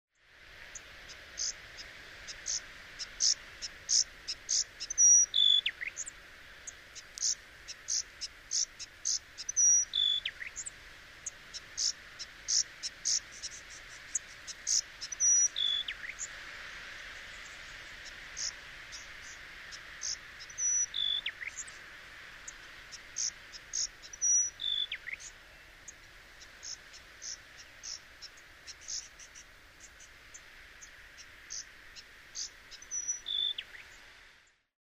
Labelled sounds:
Brown Thornbill (Acanthiza pusilla)
- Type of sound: song and call
- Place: Point Addis, Victoria, Australia
- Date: 2023-10-13 08:00